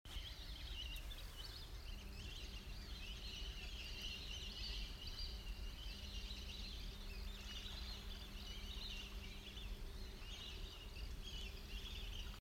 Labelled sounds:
Lesser Whistling Duck (Dendrocygna javanica)
- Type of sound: song
- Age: adult
- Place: Xijin National Wetland Park, Nanning, Guangxi, China
- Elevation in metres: 70
- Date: 2022-12-22 13:30